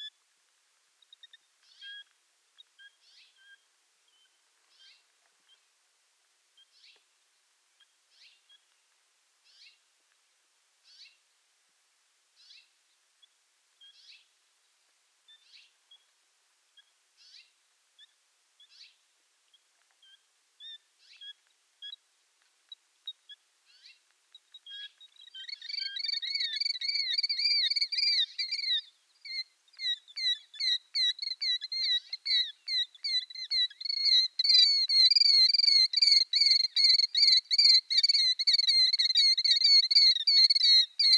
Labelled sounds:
Killdeer (Charadrius vociferus)
- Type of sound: call